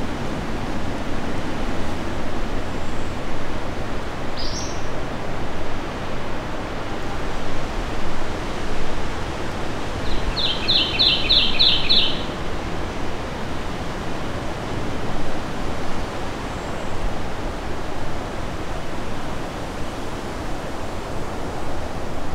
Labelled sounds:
Kentucky Warbler (Geothlypis formosa)
- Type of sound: song